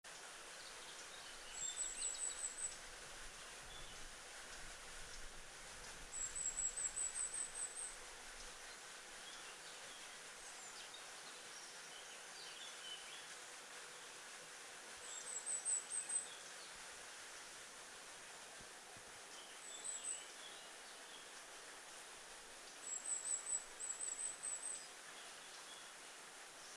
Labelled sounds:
Common Firecrest (Regulus ignicapilla)
- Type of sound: call
- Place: arroyo bejarano, córdoba, andalucía, Spain
- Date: 2017-03-24